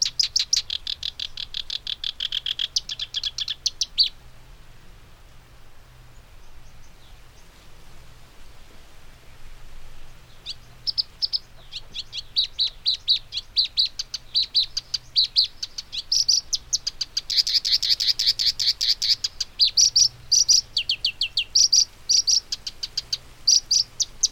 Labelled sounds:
Black-browed Reed Warbler (Acrocephalus bistrigiceps)
- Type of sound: song